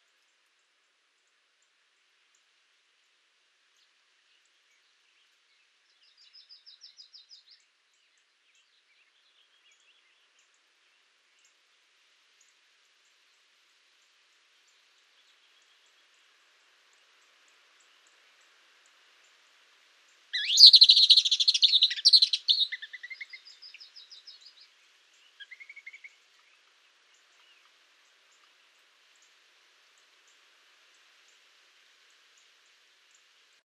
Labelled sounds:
Thick-billed Kingbird (Tyrannus crassirostris)
- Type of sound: call